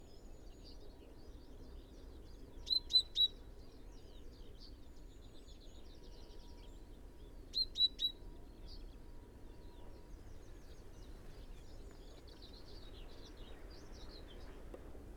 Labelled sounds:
Great Tit (Parus major)
- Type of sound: call
- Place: Ryedale District (near Weaverthorpe), North Yorkshire, England, United Kingdom
- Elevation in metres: 110
- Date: 2017-05-03 06:27